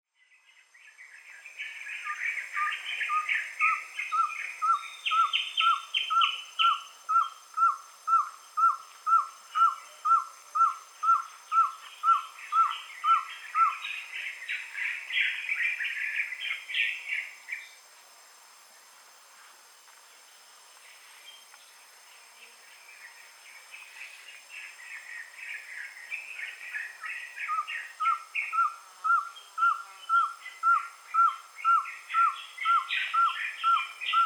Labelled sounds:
Bar-tailed Trogon (Apaloderma vittatum)
- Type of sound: song
- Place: Mubwindi trail, Ruhija, Bwindi Impenetrable Forest, Uganda
- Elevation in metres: 2200
- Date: 2015-02-27 16:10
- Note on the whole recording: One adult singing from the canopy and changing perch three times. Habitat: primary montane forest